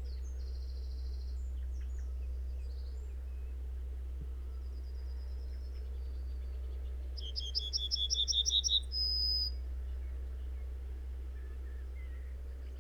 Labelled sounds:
Yellowhammer (Emberiza citrinella)
- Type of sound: song